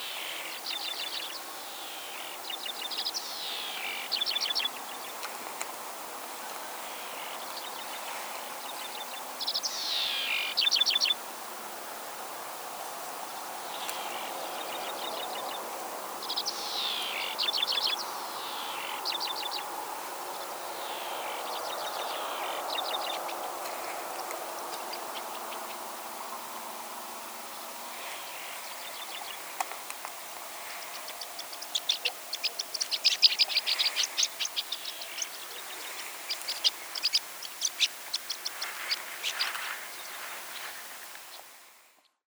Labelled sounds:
Puna Pipit (Anthus brevirostris)